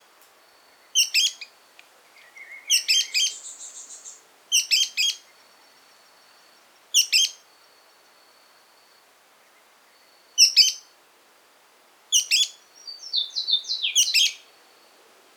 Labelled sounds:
Sooty-fronted Spinetail (Synallaxis frontalis)
- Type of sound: song
- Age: adult
- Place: Jundiaí, Jundiaí, São Paulo, Brazil
- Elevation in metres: 700
- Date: 2020-02-13 09:30